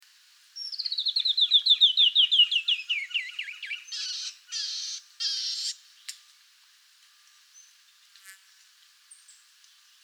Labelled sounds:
Canyon Wren (Catherpes mexicanus)
- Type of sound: call, song
- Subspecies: conspersus
- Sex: male
- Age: adult
- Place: San Bernardino National Wildlife Refuge, Cochise County, Arizona, United States
- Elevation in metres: 1100
- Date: 2020-09-12 09:56
- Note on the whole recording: song and calls from a very rare wandering/dispersing bird, singing from the banks of a shallow, eroded arroyo in riparian; farther away in the second half